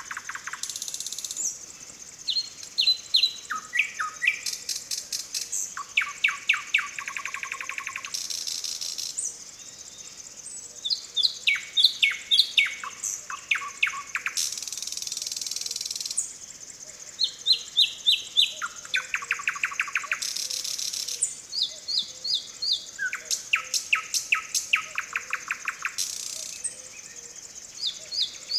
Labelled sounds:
Thrush Nightingale (Luscinia luscinia)
- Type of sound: song